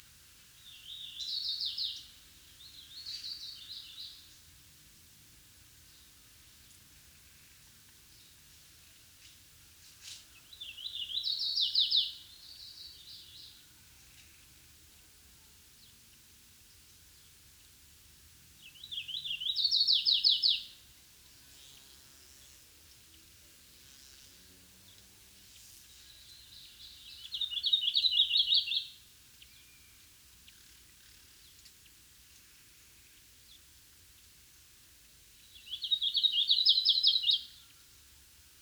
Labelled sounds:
Painted Whitestart (Myioborus pictus)
- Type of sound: song
- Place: San Augustin Etla, camino al bosque, Mexico
- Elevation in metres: 1900
- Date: 2021-02-06 09:00